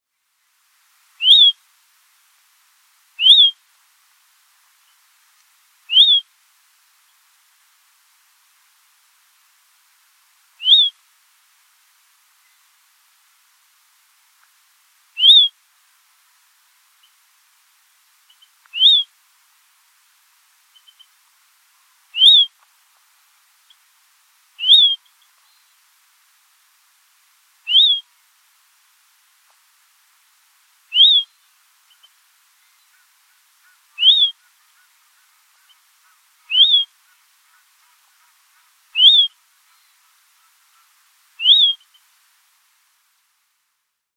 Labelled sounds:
Cape Longclaw (Macronyx capensis)
- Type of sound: call
- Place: Shaw Park, Bathurst District, Eastern Cape, South Africa
- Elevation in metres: 70
- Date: 2017-05-18 09:03
- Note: Calling from a fence post in open grassland